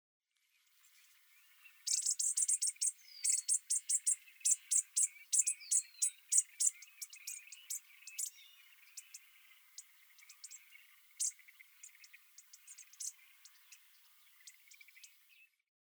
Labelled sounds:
American Bushtit (Psaltriparus minimus)
- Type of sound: call
- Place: Otay Lakes, San Diego Co., California, United States
- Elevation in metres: 140
- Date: 2012-02-22 09:00
- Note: from several in flock